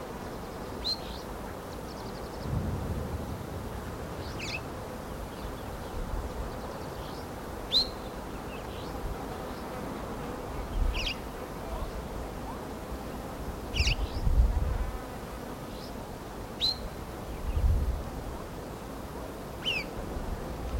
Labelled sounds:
Streaked Rosefinch (Carpodacus rubicilloides)
- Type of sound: call